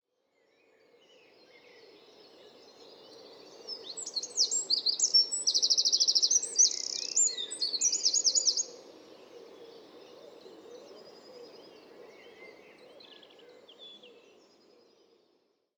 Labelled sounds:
Eurasian Wren (Troglodytes troglodytes)
- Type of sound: song
- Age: adult
- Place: Jardins de Marie (near Bernay), Eure, Normandie, France
- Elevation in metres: 110
- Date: 2024-04-18 07:08